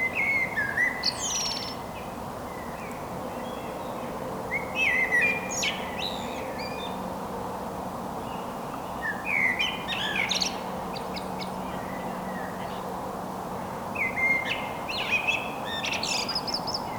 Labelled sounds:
Common Blackbird (Turdus merula)
- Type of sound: song